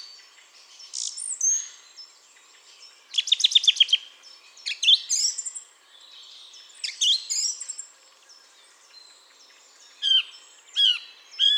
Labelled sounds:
Song Thrush (Turdus philomelos)
- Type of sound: song